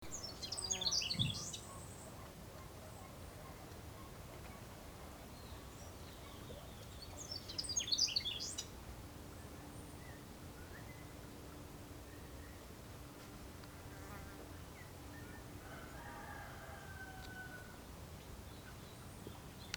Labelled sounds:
Rufous-browed Wren (Troglodytes rufociliatus)
- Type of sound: song
- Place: Montaña de Isopo, Honduras
- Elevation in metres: 1400
- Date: 2016-05-01 08:00